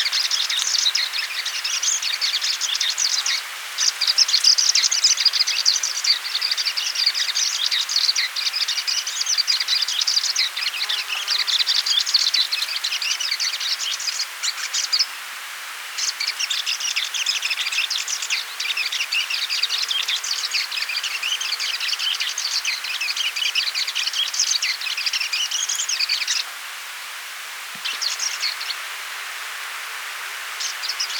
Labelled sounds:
Grey-breasted Prinia (Prinia hodgsonii)
- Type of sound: song